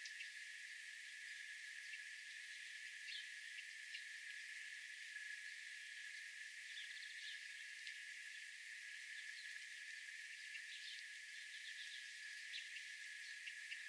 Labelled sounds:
Sardinian Warbler (Curruca melanocephala)
- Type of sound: call